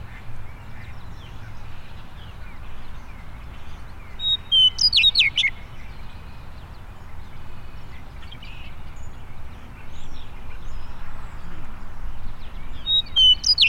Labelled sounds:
Western Meadowlark (Sturnella neglecta)
- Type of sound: song